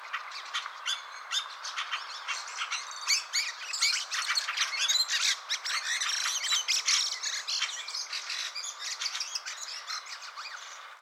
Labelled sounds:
Fieldfare (Turdus pilaris)
- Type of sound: song
- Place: Frankfurt am Main, Darmstadt, Hessen, Germany
- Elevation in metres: 130
- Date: 2020-04-06 19:00